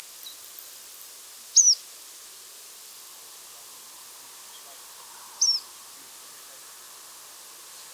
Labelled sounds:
Red-throated Pipit (Anthus cervinus)
- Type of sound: flight call
- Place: Telpost Vogelwacht Uden (near Schaijk), Landerd, Noord-Brabant, Netherlands
- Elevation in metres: 20
- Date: 2021-09-22 11:26